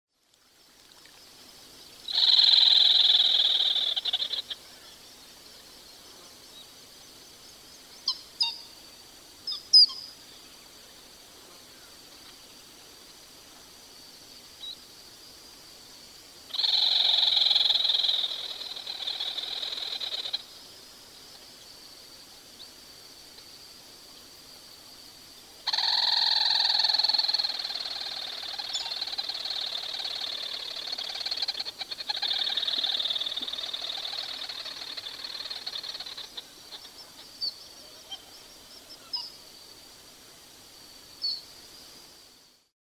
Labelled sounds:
Least Grebe (Tachybaptus dominicus)
- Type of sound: call, song, song. and adult? call & youngs calls
- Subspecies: brachyrhynchus
- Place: Serrania de Acambuco, Tartagal, Salta, Argentina
- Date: 2005-03-30